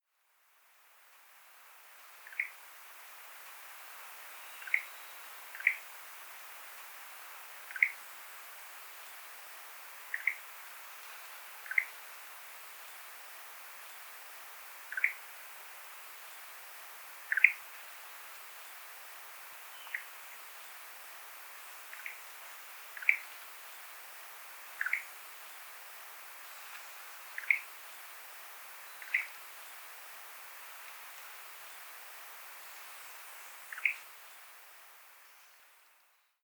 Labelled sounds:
Grey-breasted Wood Wren (Henicorhina leucophrys)
- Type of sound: call
- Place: Reserva Rio Blanco, Manizales, Colombia
- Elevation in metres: 2600
- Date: 2022-07-06 09:57
- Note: no idea